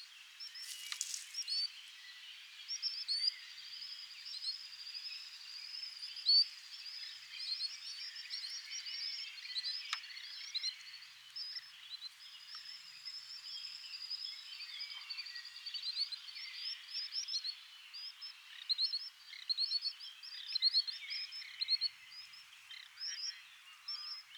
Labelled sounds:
Common Sandpiper (Actitis hypoleucos)